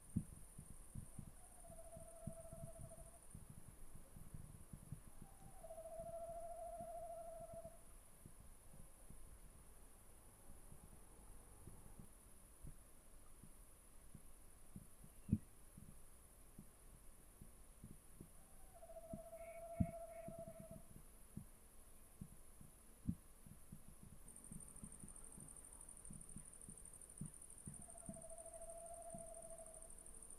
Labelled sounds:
Tawny Owl (Strix aluco)
- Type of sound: subsong
- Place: Gmina Żytno (near Pukarzów), Powiat radomszczański, Łódzkie, Poland
- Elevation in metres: 220
- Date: 2023-09-13 19:00